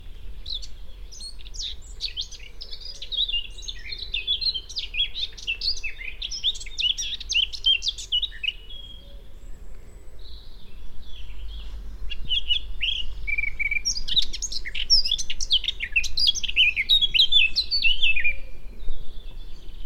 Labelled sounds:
Eurasian Blackcap (Sylvia atricapilla)
- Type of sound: song
- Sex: male
- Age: adult
- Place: Bernissart, Hainaut, Wallonie, Belgium
- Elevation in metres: 30
- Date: 2020-05-10 09:30
- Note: Three Sylvia atricapilla were singing at the same time around the garden. This one stayed on the left side. The two other birds can be listen to XC581952 & XC581951. Telinga Pro 5 + Mixpre 3